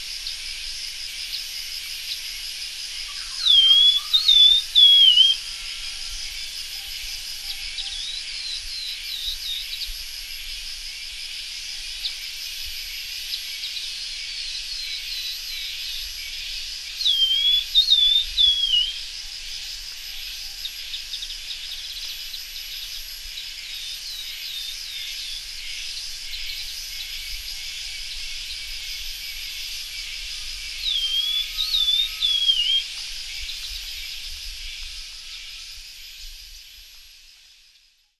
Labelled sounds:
Grey-headed Babbler (Stachyris poliocephala)
- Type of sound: song